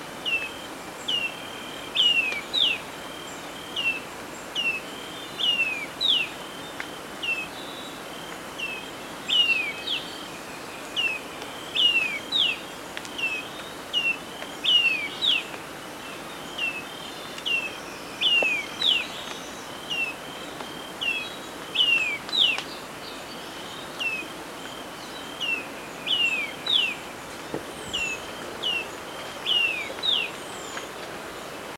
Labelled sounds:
Golden-faced Tyrannulet (Zimmerius chrysops)
- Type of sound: dawn song